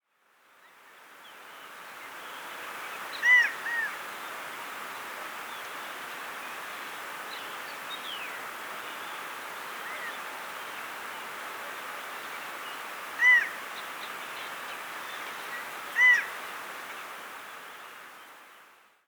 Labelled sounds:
California Quail (Callipepla californica)
- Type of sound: call
- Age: adult
- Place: Los Andes, Los Andes, Valparaíso, Chile
- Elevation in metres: 1300
- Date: 2023-11-26 07:00
- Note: Riecillo2023-11-26T005_In1 - california quail.wav